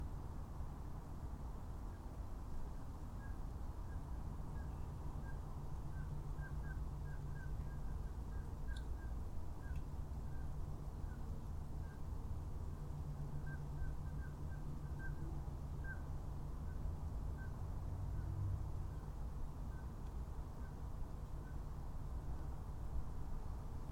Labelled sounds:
Common Scoter (Melanitta nigra)
- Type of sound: nocturnal flight call
- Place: Jarrow, County Durham, Great Britain, United Kingdom
- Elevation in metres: 30
- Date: 2021-03-20 21:20